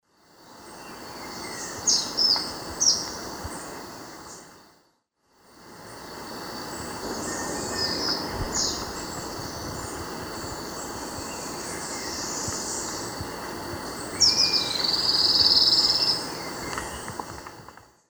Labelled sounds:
Foothill Elaenia (Myiopagis olallai)
- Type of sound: call, song
- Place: Napo: km 11.6 Narupa-Loreto road, Ecuador
- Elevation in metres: 1350
- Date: 1997-01-09